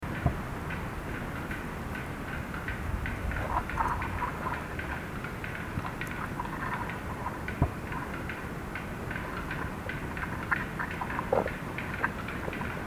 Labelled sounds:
Black-billed Capercaillie (Tetrao urogalloides)
- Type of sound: song
- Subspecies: parvirostris
- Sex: male
- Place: Mongonmorit, Tov, Mongolia
- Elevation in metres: 2000
- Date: 2013-05-09 15:00
- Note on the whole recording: There are probably two males displaying on this track, strutting around below larch trees in the open (before any herb layer has developed, due to time of year). The middle of the track is probably the best part of the recording - a surprisingly quiet sound for such a large bird